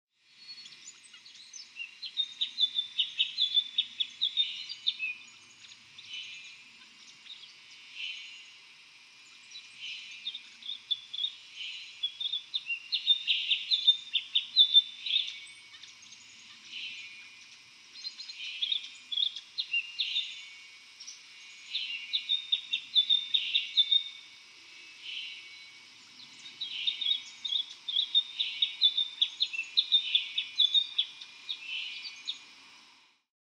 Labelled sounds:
Orange-bellied Leafbird (Chloropsis hardwickii)
- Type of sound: song
- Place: Old road area. Fraser's Hill (Bukit Fraser), Pahang, Malaysia
- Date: 2014-05-26 17:00